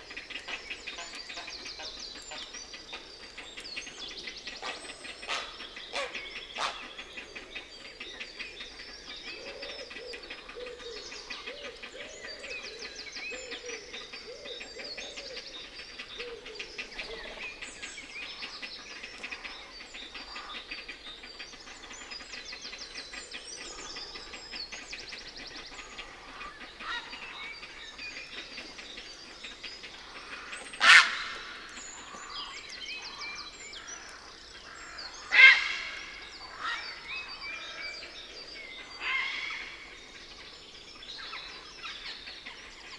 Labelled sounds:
Grey Heron (Ardea cinerea)